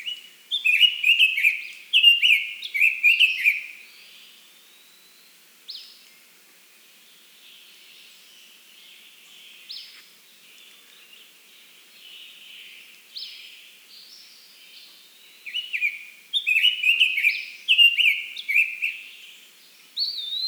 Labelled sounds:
Summer Tanager (Piranga rubra)
- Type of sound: song